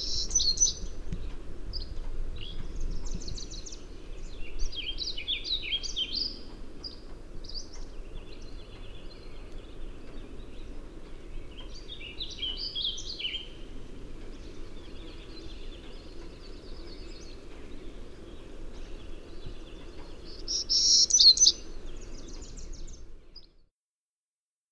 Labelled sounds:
Townsend's Warbler (Setophaga townsendi)
- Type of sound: song